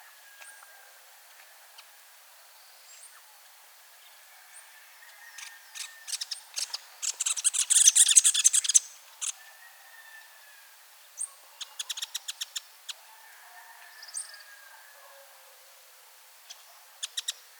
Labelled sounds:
Stripe-headed Sparrow (Peucaea ruficauda)
- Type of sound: call, duet
- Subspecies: acuminata
- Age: adult
- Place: Tres de Mayo, Emiliano Zapata, Morelos, Mexico
- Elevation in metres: 1500
- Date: 2020-07-26 08:00